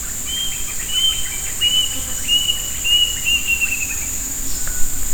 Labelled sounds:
Plaintive Cuckoo (Cacomantis merulinus)
- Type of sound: song
- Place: Klias Forest Reserve, Beaufort, Sabah, Malaysia
- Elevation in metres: 20
- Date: 2019-05-10 07:30